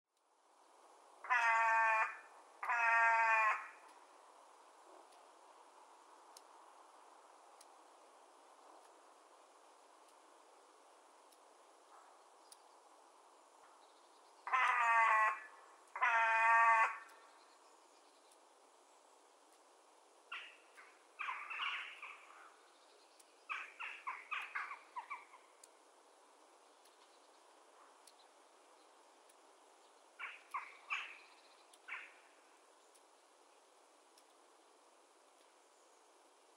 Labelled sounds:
Hooded Crow (Corvus cornix)
- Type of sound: call
- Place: Elistvere, Tartu vald, Tartu Maakond, Estonia
- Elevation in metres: 60
- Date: 2018-01-17 10:46
- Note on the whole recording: Recorded from webcam Elistvere Animal Park, Tartu vald, Tartu Maakond, Estonia